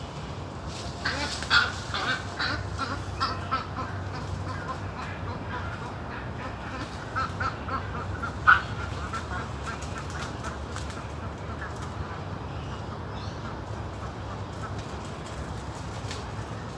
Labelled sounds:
Australian White Ibis (Threskiornis molucca)
- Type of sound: call
- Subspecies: molucca
- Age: adult
- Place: Royal Botanic Garden Sydney (near Sydney), Council of the City of Sydney, New South Wales, Australia
- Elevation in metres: 10
- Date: 2020-08-16 16:10
- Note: call made when partner returns to nest carrying nesting material